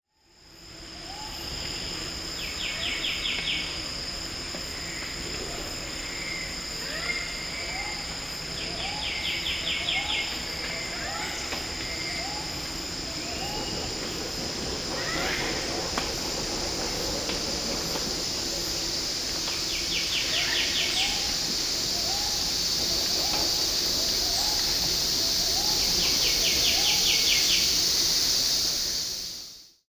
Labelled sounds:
Moluccan Flycatcher (Myiagra galeata)
- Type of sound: song
- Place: Weda, Central Halmahera, North Maluku, Indonesia
- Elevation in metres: 80
- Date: 2019-09-01 08:30